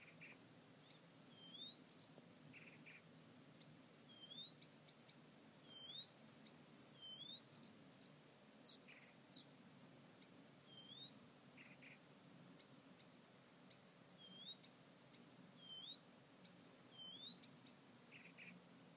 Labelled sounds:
Blyth's Reed Warbler (Acrocephalus dumetorum)
- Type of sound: song